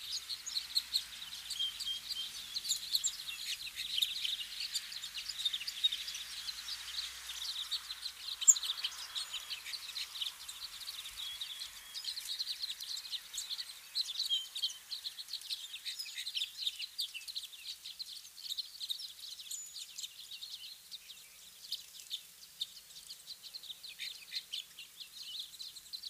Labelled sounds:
Red Crossbill (Loxia curvirostra)